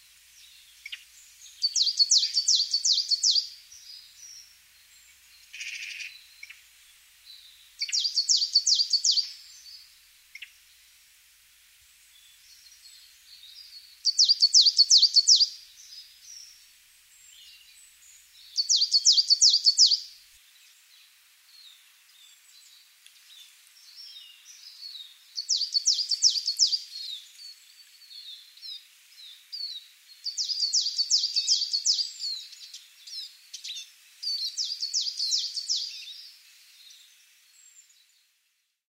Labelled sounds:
Coal Tit (Periparus ater)
- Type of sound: song